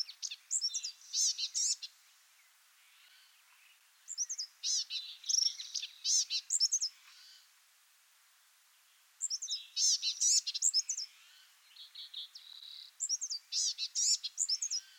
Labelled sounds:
Blue-grey Gnatcatcher (Polioptila caerulea)
- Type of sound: call, song
- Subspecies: obscura
- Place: Hunter Mountain, Death Valley National Park, Inyo County, United States
- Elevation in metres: 2000
- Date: 2000-05-21 07:40
- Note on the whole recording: 2nd recording of this individual